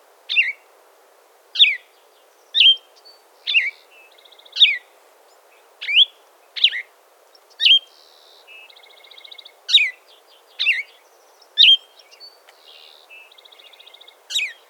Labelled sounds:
Grey Vireo (Vireo vicinior)
- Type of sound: song